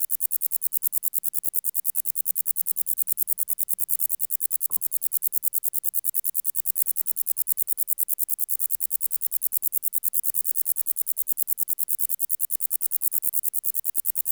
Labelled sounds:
Croatian Meadow Bush-cricket (Bicolorana kraussi)
- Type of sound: calling song